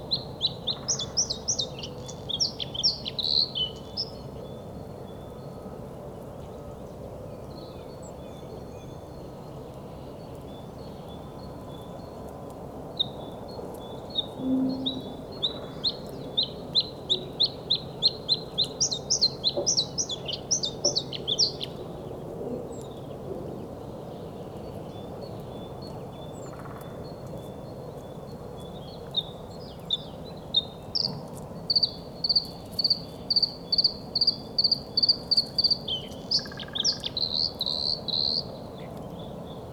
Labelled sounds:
Bluethroat (Luscinia svecica)
- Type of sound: song